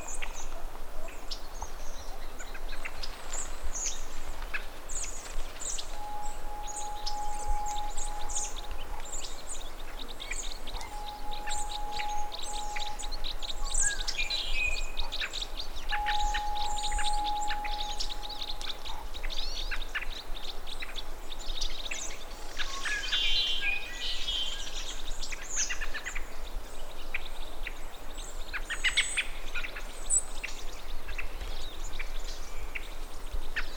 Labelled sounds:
American Robin (Turdus migratorius)
- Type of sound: call